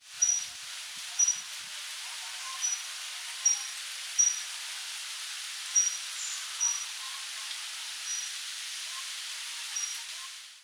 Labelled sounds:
Pale-legged Leaf Warbler (Phylloscopus tenellipes)
- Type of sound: call
- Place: Ban Donmouang Monkey Forest, Champhone, Savannakhet, Laos
- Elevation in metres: 160
- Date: 2023-12-23 07:30